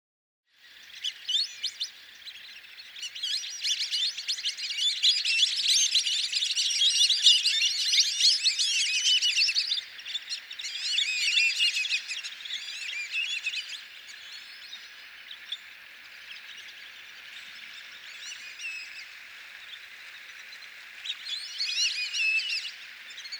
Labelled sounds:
Black-bellied Whistling Duck (Dendrocygna autumnalis)
- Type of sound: call, flight call
- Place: Orlando Wetlands, Christmas, Orange County, Florida, United States
- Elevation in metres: 0
- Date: 2014-03-16 07:36
- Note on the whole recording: a total of a few dozen birds in a few flocks, mostly flying and some landing and calling